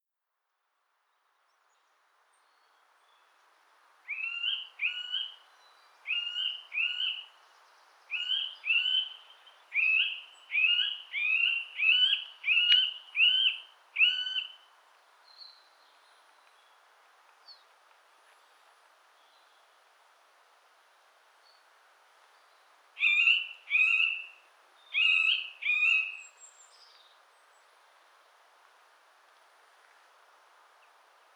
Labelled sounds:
Middle Spotted Woodpecker (Dendrocoptes medius)
- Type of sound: call
- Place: Barchem, Lochem, Gelderland, Netherlands
- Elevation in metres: 20
- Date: 2018-04-06 11:06